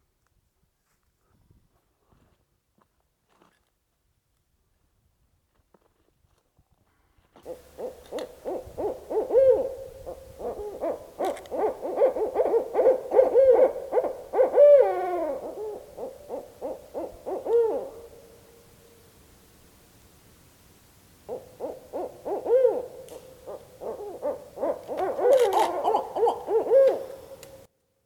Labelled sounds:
Barred Owl (Strix varia)